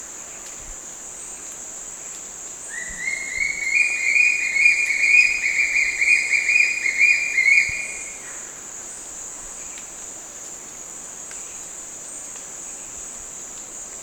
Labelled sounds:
Crested Eagle (Morphnus guianensis)
- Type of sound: call
- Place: Potaro-Siparuni, Guyana
- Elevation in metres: 80
- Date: 2012-11-02 10:30
- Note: The eagle crossed the road and perched in the upper understorey. As I couldn't find it, I played some Crested Eagle calls and then he answered! It was now possible to localize him and have scope views